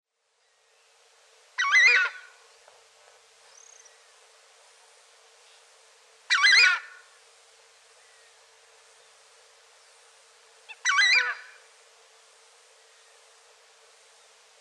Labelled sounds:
Southern Screamer (Chauna torquata)
- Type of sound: call
- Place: Saladillo, Buenos Aires, Argentina